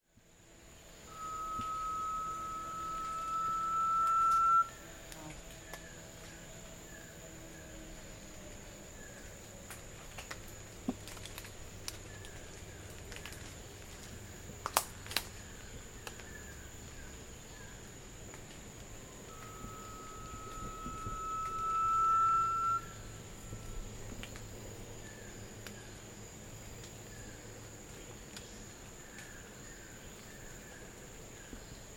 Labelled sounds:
Black-crowned Pitta (Erythropitta ussheri)
- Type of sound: song
- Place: Kinabatangan, Bahagian Sandakan, Sabah, Malaysia
- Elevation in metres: 10
- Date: 2018-02-13 14:00
- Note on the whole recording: Bird first heard at 1200 and still calling at 1400. Approached to whistling of call and circled observers, calling at quite close range but volume rather low. Second bird also heard, much more distantly and not recorded